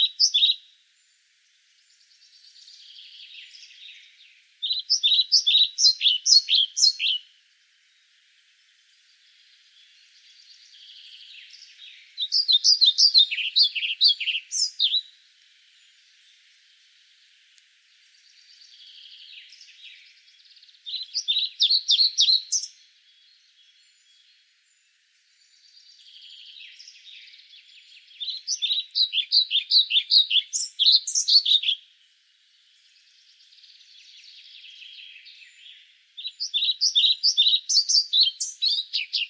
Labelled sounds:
European Pied Flycatcher (Ficedula hypoleuca)
- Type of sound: song